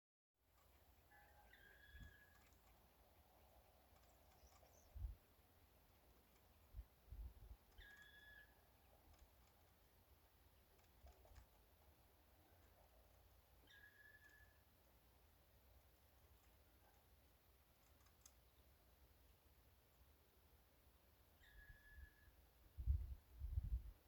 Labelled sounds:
Black Woodpecker (Dryocopus martius)
- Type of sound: flight call, song
- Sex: male
- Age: adult
- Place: Sila National Park, Province of Cosenza, Calabria, Italy
- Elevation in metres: 1600
- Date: 2021-10-23 15:54